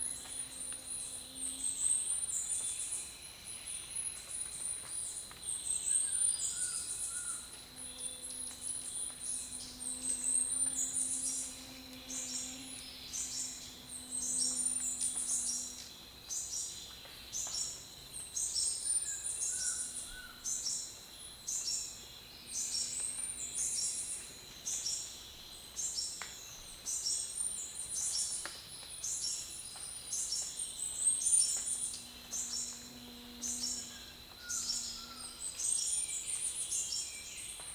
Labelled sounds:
Chestnut-capped Brushfinch (Arremon brunneinucha)